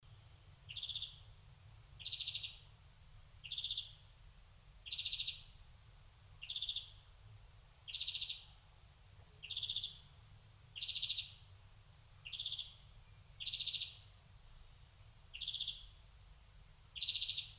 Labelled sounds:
European Greenfinch (Chloris chloris)
- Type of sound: song
- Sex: male
- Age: adult
- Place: Córdoba, Córdoba, Andalucía, Spain
- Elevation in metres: 130
- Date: 2018-03-26
- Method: in the hand
- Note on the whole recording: grabado en mi patio. el motivo de la presencia de tantas especies de aves en mi casa es que al lado hahy un palacio antiguo con una gran zona ajardinada